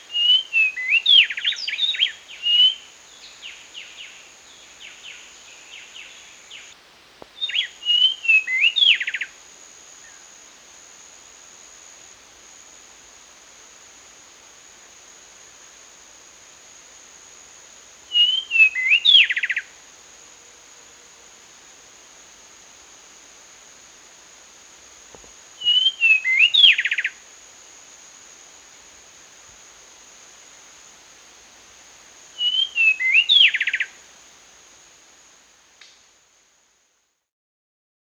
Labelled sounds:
Rufous-breasted Wren (Pheugopedius rutilus)
- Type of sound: song